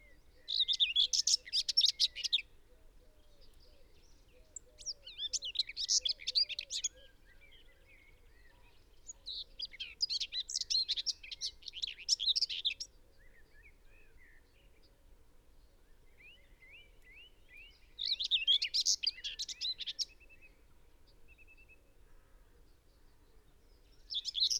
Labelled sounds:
Common Whitethroat (Curruca communis)
- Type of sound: song